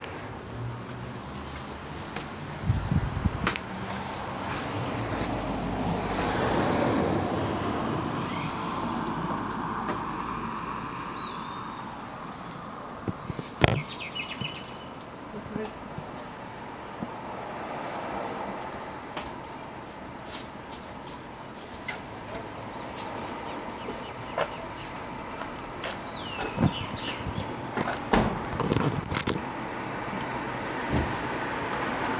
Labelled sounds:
Common Myna (Acridotheres tristis)
- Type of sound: call, song
- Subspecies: tristis
- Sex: female, male
- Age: adult
- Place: Rosebery, Council of the City of Sydney, New South Wales, Australia
- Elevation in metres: 20
- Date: 2020-04-17 17:00
- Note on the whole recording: Perched on a two storey roof at start